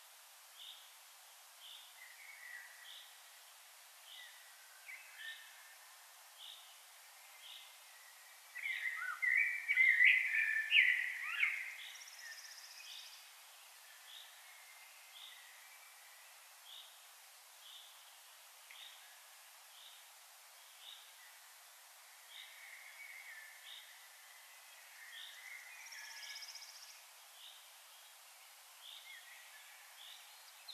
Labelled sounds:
Common Blackbird (Turdus merula)
- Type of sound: song